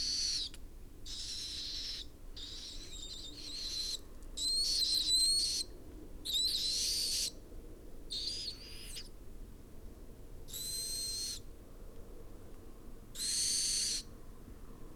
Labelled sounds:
Little Owl (Athene noctua)
- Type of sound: call